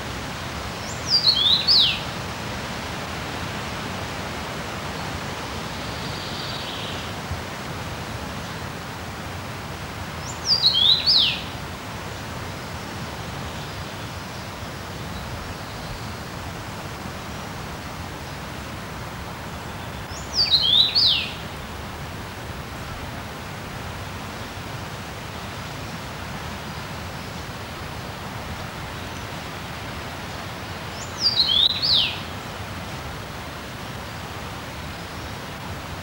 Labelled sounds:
Common Rosefinch (Carpodacus erythrinus)
- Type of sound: song